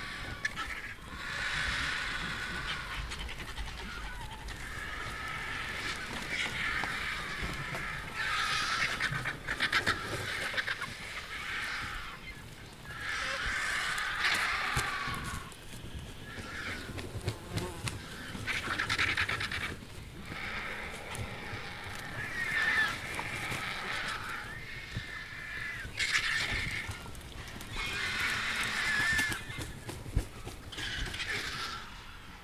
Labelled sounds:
Griffon Vulture (Gyps fulvus)
- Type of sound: call